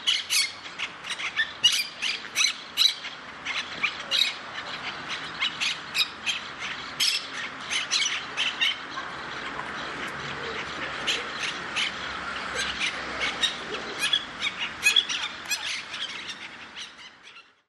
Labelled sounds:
Monk Parakeet (Myiopsitta monachus)